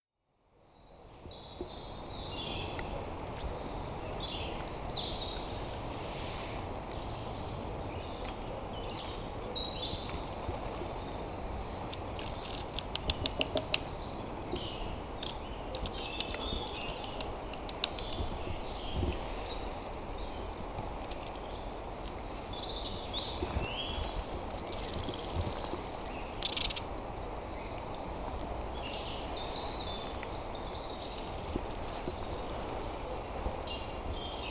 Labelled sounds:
Short-toed Treecreeper (Certhia brachydactyla)
- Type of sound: call, song
- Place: Latronico (near Iannazzo), Province of Potenza, Basilicata, Italy
- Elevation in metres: 900
- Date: 2022-03-13 11:35